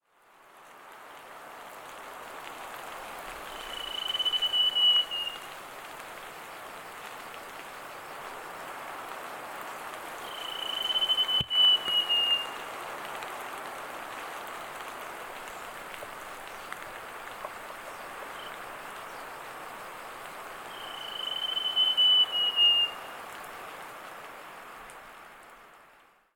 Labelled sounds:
Dark-backed Sibia (Heterophasia melanoleuca)
- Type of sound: song
- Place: KM34.5 Ridge Fork, Doi Inthanon National Park, Thailand
- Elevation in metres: 1600
- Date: 2014-07-08 15:15